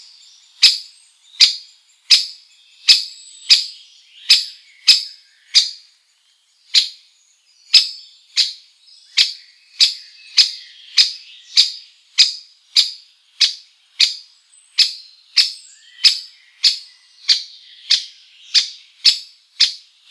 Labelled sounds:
Great Spotted Woodpecker (Dendrocopos major)